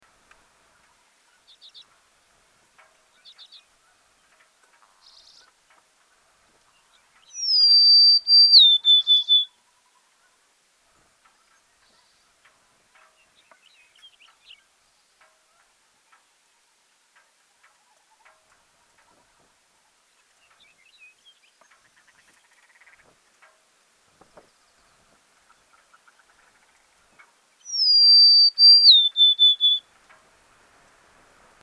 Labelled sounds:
Golden-crowned Sparrow (Zonotrichia atricapilla)
- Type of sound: song
- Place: Barrel Hill, Teller Highway, Nome Census Area, Alaska, United States
- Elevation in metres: 360
- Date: 2015-06-01 19:17
- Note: Approx location